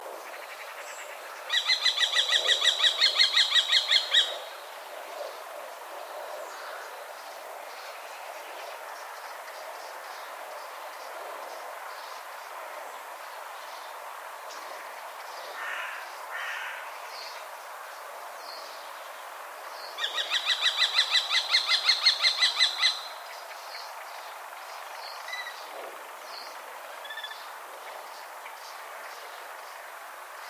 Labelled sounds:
Common Kestrel (Falco tinnunculus)
- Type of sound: call
- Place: Ried bei Kerzers, See, Fribourg, Switzerland
- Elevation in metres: 440
- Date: 2017-07-30 06:30